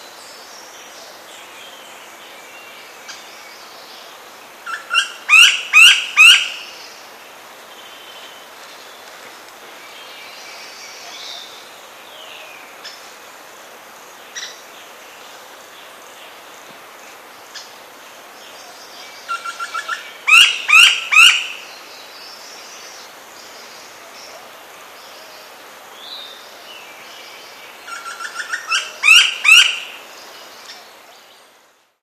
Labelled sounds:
Helmeted Woodpecker (Celeus galeatus)
- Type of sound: song